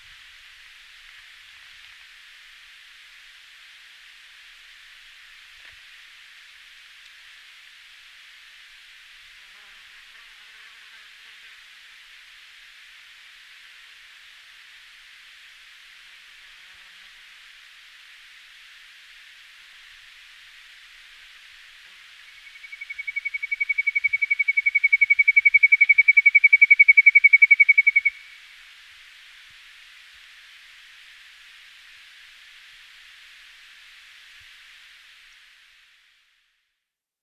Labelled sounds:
Darwin's Nothura (Nothura darwinii)
- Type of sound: song